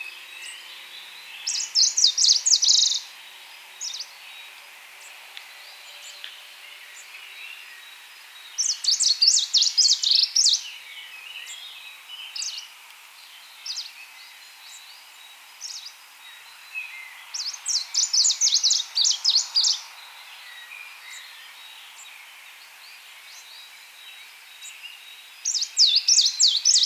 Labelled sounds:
Green Warbler (Phylloscopus nitidus)